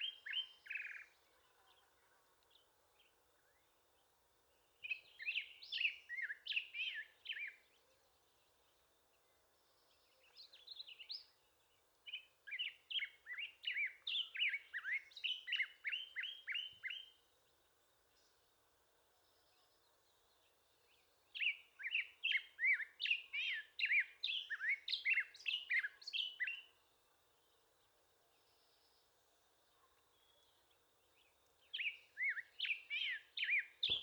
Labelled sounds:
Black-headed Grosbeak (Pheucticus melanocephalus)
- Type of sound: song